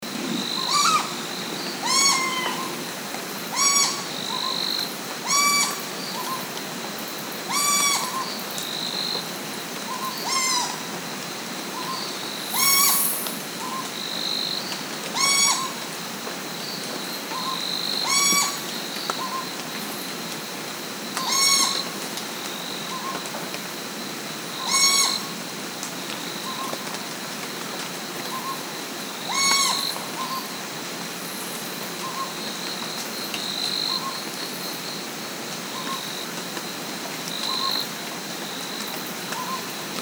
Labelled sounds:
Japanese Scops Owl (Otus semitorques)
- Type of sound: call
- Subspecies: pryeri
- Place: Oku area, Kunigami, Okinawa Prefecture, Japan
- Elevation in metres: 190
- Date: 2013-06-14 19:53
- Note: Two birds calling on this track, perhaps a pair. This seems like an odd call and is perhaps an alarm? Same bird as XC156141